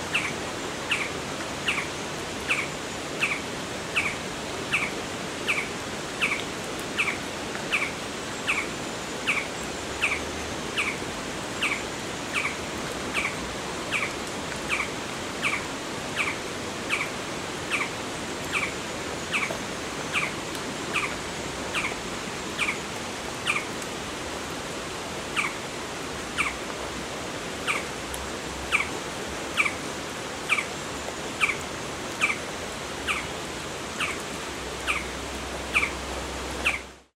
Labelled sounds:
Long-tailed Tapaculo (Scytalopus micropterus)